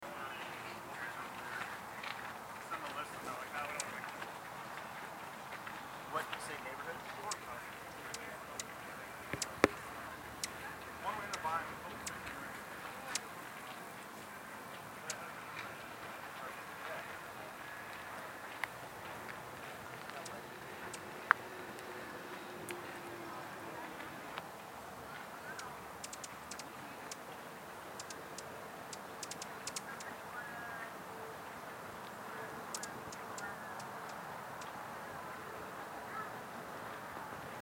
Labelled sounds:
Rufous Hummingbird (Selasphorus rufus)
- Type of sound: People talking and walking, flight call
- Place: Phoenix, Maricopa County, Arizona, United States
- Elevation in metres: 400
- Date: 2017-12-03 09:00
- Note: This is a busy park in the Sonoran Desert. I edited out some of the loudest human conversations, so the duration in between the hummingbird calls was shortened. I also ran a high pass filter. The RUHU was a late migrant